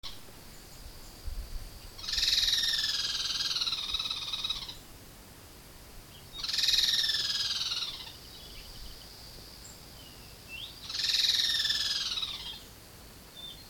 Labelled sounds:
Striped Treehunter (Thripadectes holostictus)
- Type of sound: song
- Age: adult
- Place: La Ceja, Antioquia, Colombia
- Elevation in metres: 2200
- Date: 2020-09-07 08:30